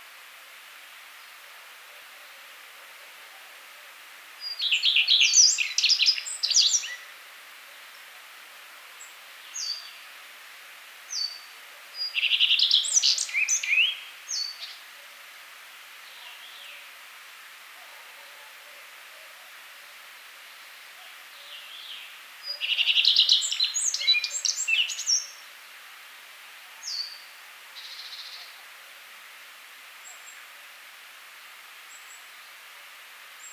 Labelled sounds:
Common Redstart (Phoenicurus phoenicurus)
- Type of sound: song